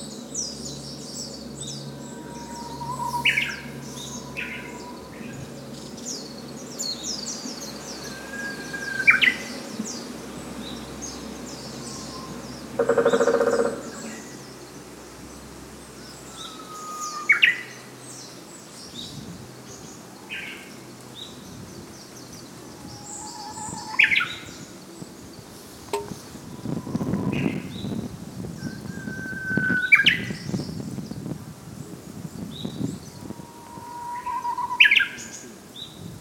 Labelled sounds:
Japanese Bush Warbler (Horornis diphone)
- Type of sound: song